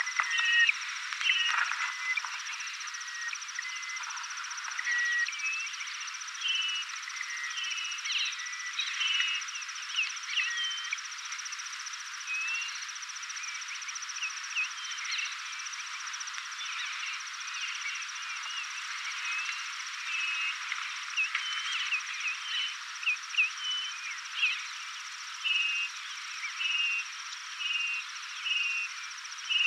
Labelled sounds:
Pangani Longclaw (Macronyx aurantiigula)
- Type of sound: call, song
- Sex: male
- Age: adult
- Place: Nairobi National Park (near Nairobi), Nairobi, Kenya
- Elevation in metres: 1600
- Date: 2022-04-23 13:30
- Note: song / calls given by a male bird, partly on the ground, partly in flight